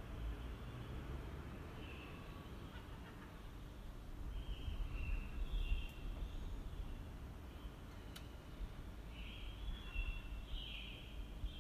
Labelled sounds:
Austral Thrush (Turdus falcklandii)
- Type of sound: alarm call, duet, song
- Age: adult
- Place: Viña del Mar, Valparaiso, Región de Valparaíso, Chile
- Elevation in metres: 30
- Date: 2020-11-12 03:00